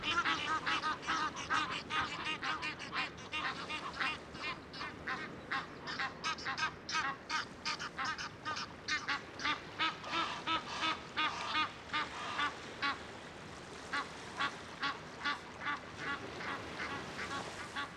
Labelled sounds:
Egyptian Goose (Alopochen aegyptiaca)
- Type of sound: alarm call, call
- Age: adult
- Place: Deichvorland Rheinbogen Flittard, Germany
- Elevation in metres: 40
- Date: 2023-04-18 11:19
- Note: Several bird swimming on Rhine River. Nesting sites in old Poplars crevices of Riverine Forest